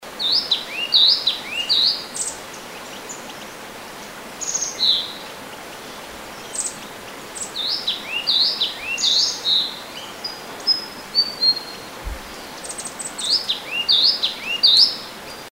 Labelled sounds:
Green-backed Tit (Parus monticolus)
- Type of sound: call, song
- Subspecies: monticolus
- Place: Sattal, Uttarakhand, India
- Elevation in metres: 1500
- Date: 2011-03-01